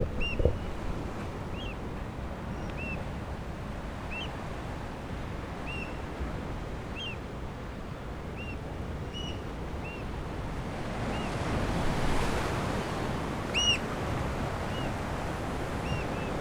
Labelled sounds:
Blackish Oystercatcher (Haematopus ater)
- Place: Gonzalo Fernández Park (near La Punta), Callao, Callao, Peru
- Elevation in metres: 0
- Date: 2021-12-24 06:00